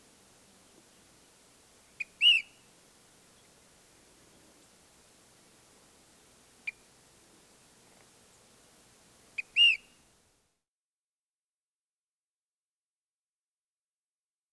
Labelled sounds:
Ash-throated Flycatcher (Myiarchus cinerascens)
- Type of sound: song